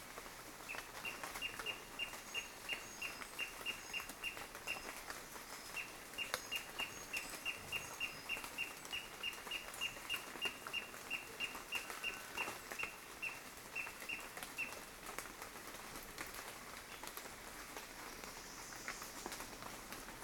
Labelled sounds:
Smoke-colored Pewee (Contopus fumigatus)
- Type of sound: call
- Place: KM756, Troncal 10, Sierra de Lema, Bolívar, Venezuela
- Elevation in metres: 1400
- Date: 2013-02-10 09:31
- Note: Distance to mic. 12m. Natural call, perched 6m above ground